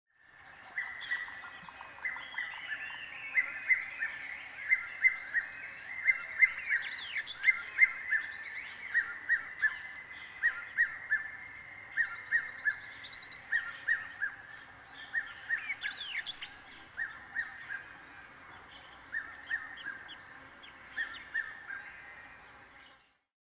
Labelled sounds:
Dark Chanting Goshawk (Melierax metabates)
- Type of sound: call
- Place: Kiang West, Lower River, Gambia
- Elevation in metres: 40
- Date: 2018-06-22 09:00